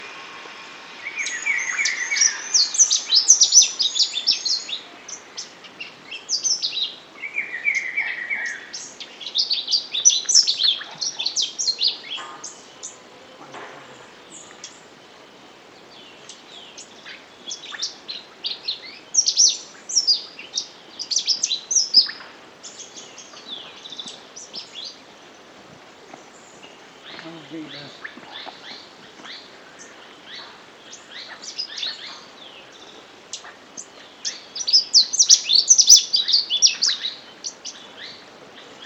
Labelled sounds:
Canada Warbler (Cardellina canadensis)
- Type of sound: song
- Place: Cabañas San Isidro, Cosanga, Napo, Ecuador
- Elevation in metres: 2000
- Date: 2011-03-01 8:15